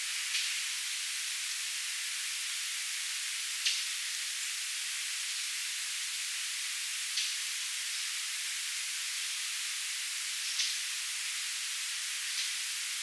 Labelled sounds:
Evergreen Forest Warbler (Bradypterus lopezi)
- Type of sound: call
- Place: Dibililo camp, Mafwemiro forest, Mpwapwa, Dodoma Region, Tanzania
- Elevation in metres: 1972
- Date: 2019-06-07 10:10